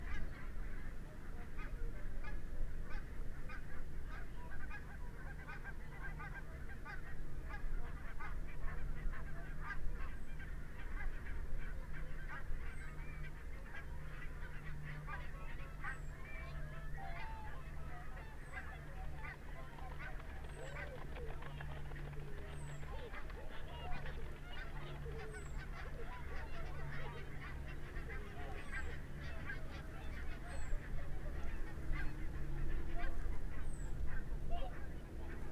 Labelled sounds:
Barnacle Goose (Branta leucopsis)
- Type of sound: call, flight call
- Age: adult
- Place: Ruthwell, Dumfries and Galloway, Scotland, United Kingdom
- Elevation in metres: 10
- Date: 2022-02-03 08:04